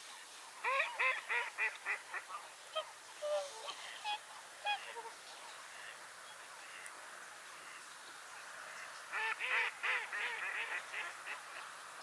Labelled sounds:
Whooper Swan (Cygnus cygnus)